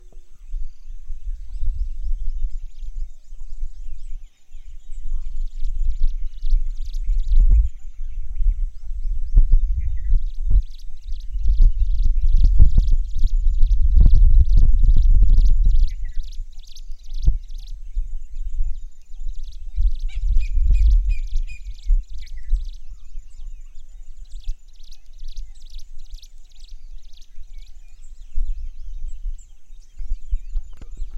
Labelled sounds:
Jungle Prinia (Prinia sylvatica)
- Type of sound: song
- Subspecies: sylvatica
- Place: Salim Ali Centre for Ornithology and Natural History, Anaikatti, Coimbatore, Tamil Nadu, India
- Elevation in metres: 650
- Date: 2020-03-14 08:30